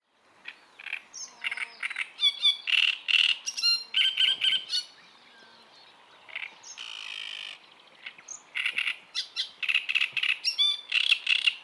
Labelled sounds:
Great Reed Warbler (Acrocephalus arundinaceus)
- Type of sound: song
- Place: Aardlapalu, Kastre Rural Municipality, Tartu maakond, Estonia
- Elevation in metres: 30
- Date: 2022-06-06 07:00
- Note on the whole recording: Same as XC739018